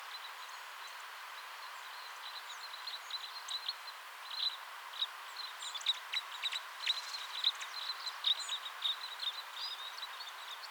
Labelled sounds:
Red Crossbill (Loxia curvirostra)
- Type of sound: call
- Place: Baikal Ringing Station, Tankhoy, Irkutsk, Russian Federation
- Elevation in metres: 440
- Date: 2018-05-17 05:54